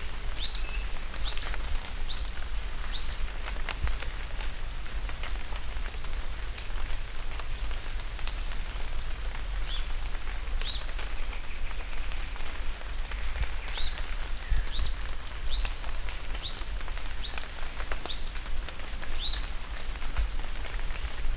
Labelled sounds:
Orange-eyed Flatbill (Tolmomyias traylori)